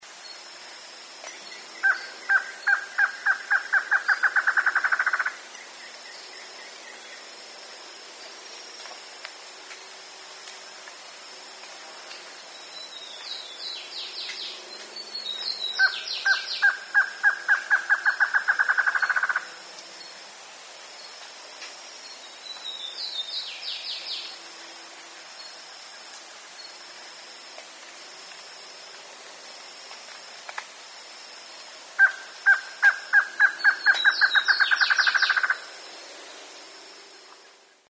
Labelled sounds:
Natterer's Slaty Antshrike (Thamnophilus stictocephalus)
- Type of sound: song
- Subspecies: stictocephalus
- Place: Comodoro, Mato Grosso, Brazil
- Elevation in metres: 600
- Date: 2003-04-02 06:30
- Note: Campinarana